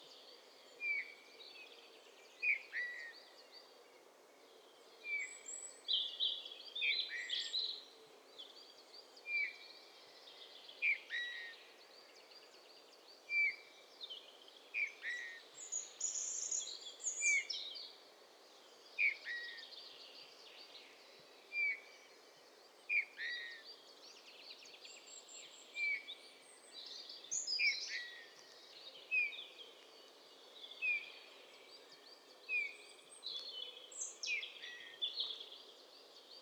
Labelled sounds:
Eurasian Bullfinch (Pyrrhula pyrrhula)
- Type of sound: call
- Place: Bellefontaine, Jura, Bourgogne-Franche-Comté, France
- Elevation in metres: 1100
- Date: 2021-04-23 07:00